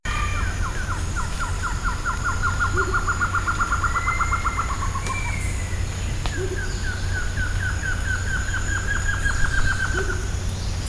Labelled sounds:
White-tailed Trogon (Trogon chionurus)
- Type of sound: song
- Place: Pipeline Road, Soberania National Park, Panama
- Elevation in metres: 70
- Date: 2017-03-23 07:08